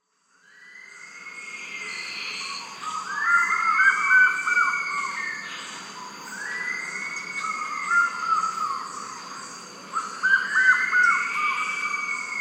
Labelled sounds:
Lilac Kingfisher (Cittura cyanotis)
- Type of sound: song
- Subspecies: cyanotis
- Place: Sulawesi: Tangkoko lowlands, Indonesia
- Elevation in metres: 30
- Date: 2018-05-04 05:30